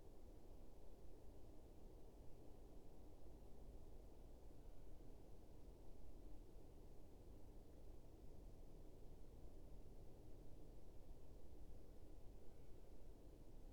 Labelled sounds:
Great Grey Owl (Strix nebulosa)
- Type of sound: song